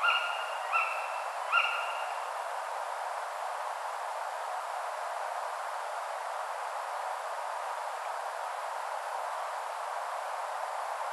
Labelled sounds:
Tawny Owl (Strix aluco)
- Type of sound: call